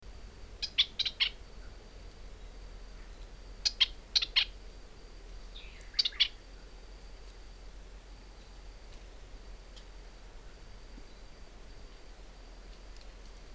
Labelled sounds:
Rufous-capped Spinetail (Synallaxis ruficapilla)
- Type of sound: call, song
- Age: adult
- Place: Bonito, Bahia, Brazil
- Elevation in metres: 850
- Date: 2020-08-30 09:00
- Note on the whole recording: O Synallaxis do grupo ruficapilla da Chapada Diamantina é possivelmente um táxon novo. A voz é mais próxima a S. ruficapilla que S. cinerea